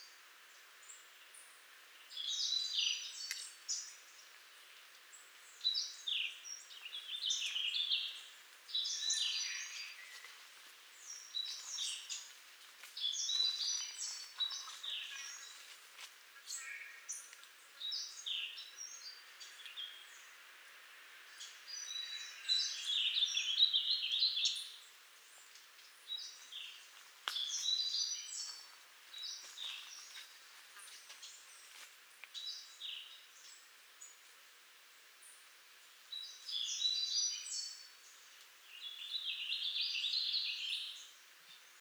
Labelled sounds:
Brown-capped Vireo (Vireo leucophrys)
- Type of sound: song